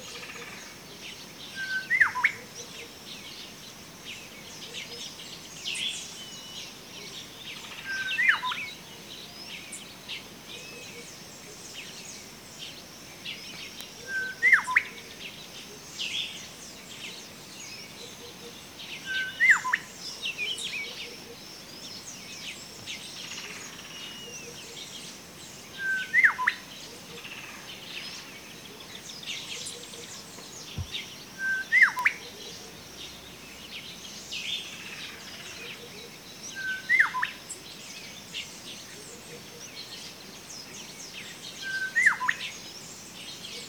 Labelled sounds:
Whiskered Wren (Pheugopedius mystacalis)
- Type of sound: song